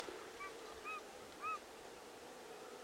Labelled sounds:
Short-toed Snake Eagle (Circaetus gallicus)
- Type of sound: flight call
- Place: Vauvenargues, Bouches-du-Rhône, Provence-Alpes-Côte d'Azur, France
- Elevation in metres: 550
- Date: 2020-04-23 12:00